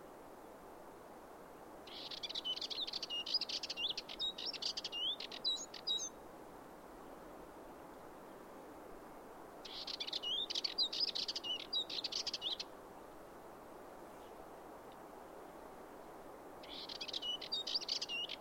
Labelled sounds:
Subalpine Warbler (Sylvia cantillans)
- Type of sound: song